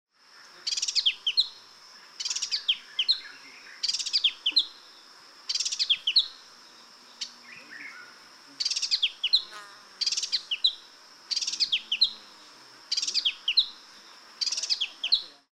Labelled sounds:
Purple-banded Sunbird (Cinnyris bifasciatus)
- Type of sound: call
- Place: Kasanka National Park, Northern Province, Zambia
- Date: 2016-09-22 17:00